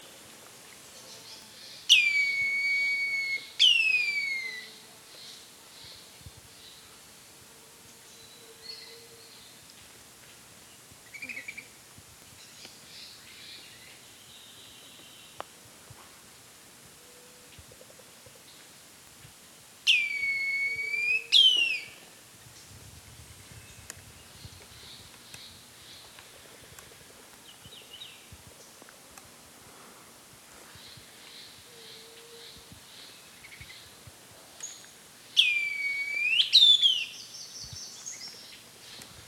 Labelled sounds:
Flammulated Flycatcher (Ramphotrigon flammulatum)
- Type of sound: song
- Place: Barranca el Choncho, Jalisco, Mexico
- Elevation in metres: 200
- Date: 2002-03-29 09:30
- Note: ID certainty 100%. (Archiv. tape 143 side B track 36 seq. A)